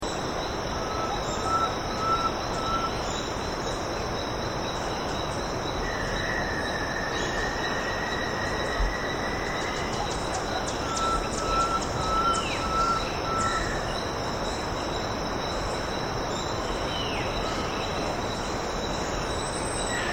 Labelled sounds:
Fasciated Antshrike (Cymbilaimus lineatus)
- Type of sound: song
- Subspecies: intermedius
- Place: Serranía Sadiri, Madidi NP, La Paz, Bolivia
- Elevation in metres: 500
- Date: 1999-11-27 17:15